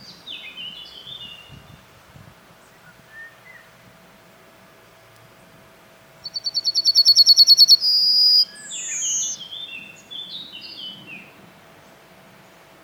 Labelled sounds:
Yellowhammer (Emberiza citrinella)
- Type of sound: song